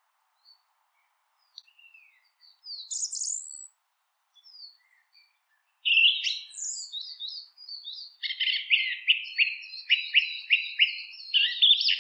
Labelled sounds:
Song Thrush (Turdus philomelos)
- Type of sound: song